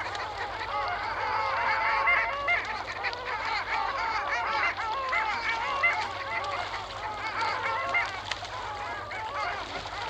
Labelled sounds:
Long-tailed Duck (Clangula hyemalis)
- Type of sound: song